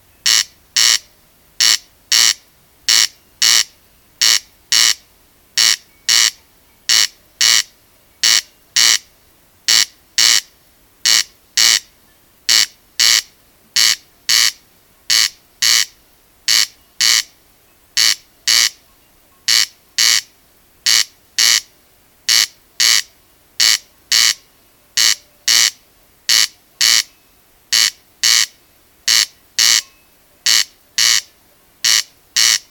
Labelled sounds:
Corn Crake (Crex crex)
- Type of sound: song